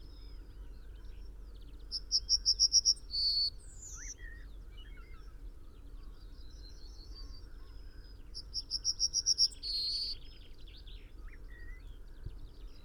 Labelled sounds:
Yellowhammer (Emberiza citrinella)
- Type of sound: song